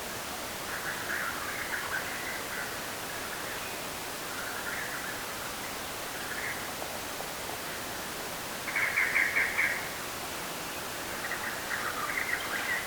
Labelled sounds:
Little Greenbul (Eurillas virens)
- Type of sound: song